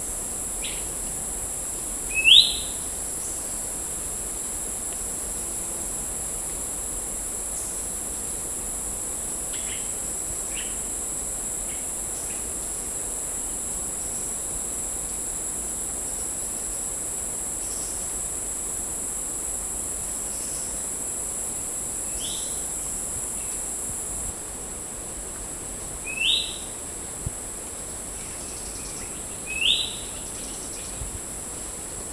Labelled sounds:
Ferruginous Babbler (Pellorneum bicolor)